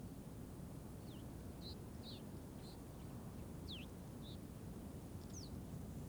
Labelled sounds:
Common Reed Bunting (Emberiza schoeniclus)
- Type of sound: call, flight call
- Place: Carolles, Manche, Normandie, France
- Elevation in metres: 40
- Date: 2020-12-07 09:30
- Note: Three call type by one bird in migration